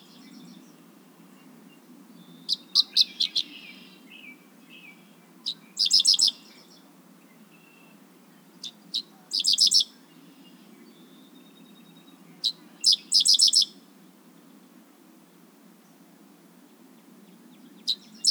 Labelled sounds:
Dickcissel (Spiza americana)
- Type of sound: song